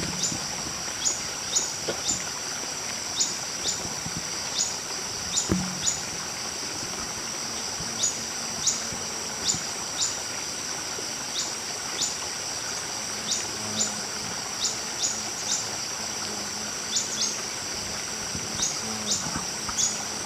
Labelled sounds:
Fork-tailed Sunbird (Aethopyga christinae)
- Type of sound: call